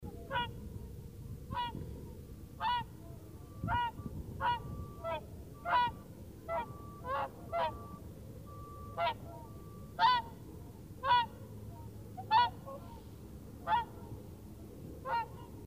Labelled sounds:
Tundra Swan (Cygnus columbianus)
- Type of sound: call
- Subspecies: bewickii
- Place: Ouse Washes, Cambridgeshire, United Kingdom
- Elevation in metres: 0
- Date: 2010-12-06 12:00